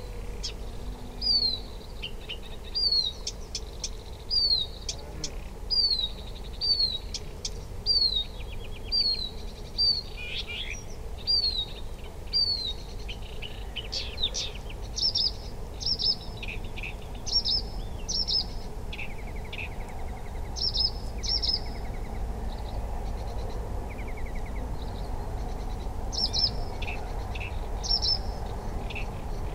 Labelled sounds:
Blyth's Reed Warbler (Acrocephalus dumetorum)